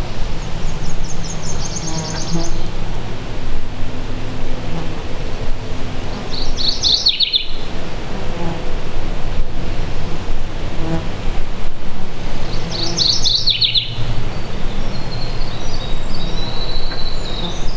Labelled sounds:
Mourning Warbler (Geothlypis philadelphia)
- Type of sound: song